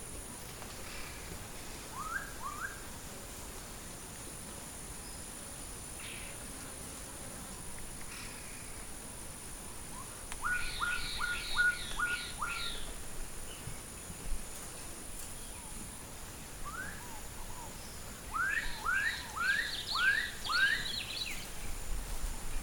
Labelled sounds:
Black-capped Donacobius (Donacobius atricapilla)
- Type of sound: song
- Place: Estreito, Maranhão Fazenda Monte pio, Brazil
- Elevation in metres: 240
- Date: 2023-07-08 14:04